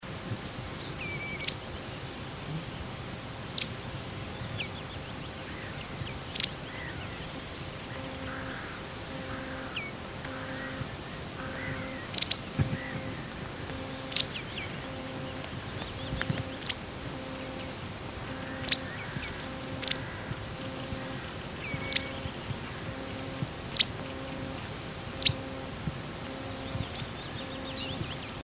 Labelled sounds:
White Wagtail (Motacilla alba)
- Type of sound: call
- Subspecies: alba
- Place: Oulu, Finland
- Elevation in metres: 0
- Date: 1982-06-27
- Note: Ref. tape A 634-653